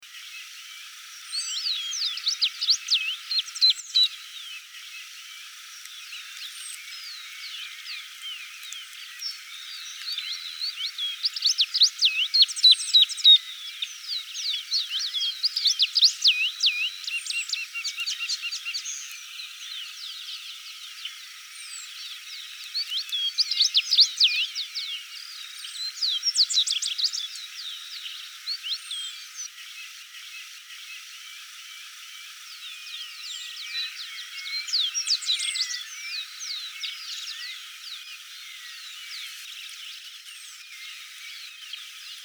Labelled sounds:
Tropeiro Seedeater (Sporophila beltoni)
- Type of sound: song
- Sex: male
- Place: Coxilha Rica, Lages, Santa Catarina, Brazil
- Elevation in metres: 1000
- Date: 2013-11-30 08:00